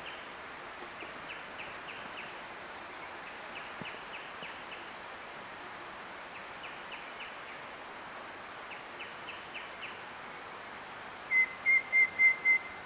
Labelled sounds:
Rufous-fronted Babbler (Cyanoderma rufifrons)
- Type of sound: call